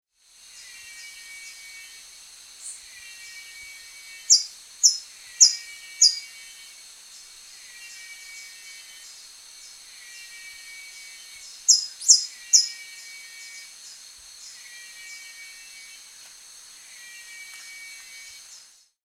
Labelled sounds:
Blue-chested Hummingbird (Polyerata amabilis)
- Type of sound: song
- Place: RNA El Paujil, Santander, Colombia
- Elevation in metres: 310
- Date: 2011-02-02 15:30